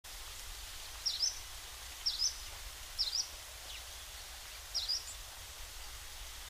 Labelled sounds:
Hume's Leaf Warbler (Phylloscopus humei)
- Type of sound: call
- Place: costaballena, rota, cádiz, andalucía, Spain
- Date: 2016-12-11
- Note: Hasta hoy ésta es la primera cita homologada de la especie en Andalucía y la quinta en España. Se ha decidido que el ave es p.Humei y no su especie hermana P.Inornatus por las emisiones sonoras, por caractarísticas físicas que se le han observado (hay pocas fotografías aceptables del ejemplar porque su comportamiento dificulta seriamente plasmarlo en imágenes), y por las fechas de aparición, ya que P.Inornatus se observa principalmente en el paso migratorio postnupcial mientras que P.Humei se deja ver en pleno invierno. El pájaro llevaba ya asentado en la zona varios días, mínimo desde el día 8 de diciembre cuando Francisco Chiclana pudo asegurar que el ejemplar era P.Humei. El hábitat escogido por el animal es una gran zona ajardinada perteneciente a una urbanización costera donde se mezcla arbolado natural y exótico. Hay eucaliptos, álamos blancos, álamos negros, acacias, y algunas otras especies. También hay una laguna con algunos tarays y otra vegetación natural que eel pájaro frecuenta. Normalmente se muestra tímido y miedoso no permitiendo aproximaciones. La mayor parte del tiempo permanece en las partes altas de los árboles refugiándose en la espesura del interior de la copa. Se desplaza mucho dando largos vuelos y no pasando de una planta a la más cercana. También se le puede ver en los tarays de la laguna, aunque menos frecuentemente. Cabe la posibilidad de que sean los propios observadores de aves quienes provocan este comportamiento esquivo al intentar acercarse a este ejemplar que al parecer tiene una distancia de seguridad muy alta. Se muestra agresivo con los mosquiteros comunes, P.collybita, con los que comparte hábitat, no dudando en expulsarlos del lugar donde se alimenta